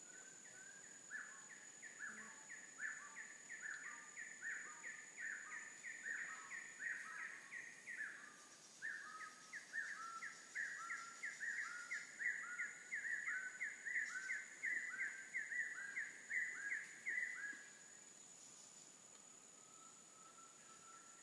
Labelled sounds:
White-cheeked Partridge (Arborophila atrogularis)
- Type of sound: call
- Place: Pablakhali Wildlife Sanctuary, Baghaichhari Upazila, Rangamati Hill District, Chittagong Division, Bangladesh
- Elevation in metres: 90
- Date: 2014-09-05 09:30